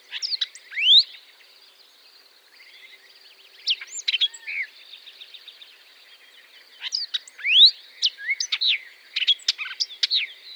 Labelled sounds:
Hooded Oriole (Icterus cucullatus)